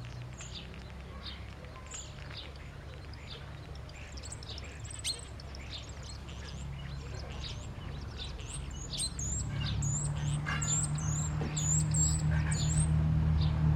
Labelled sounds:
Common Starling (Sturnus vulgaris)
- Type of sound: song